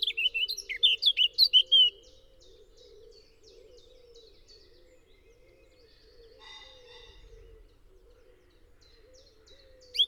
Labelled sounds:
Eurasian Blackcap (Sylvia atricapilla)
- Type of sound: song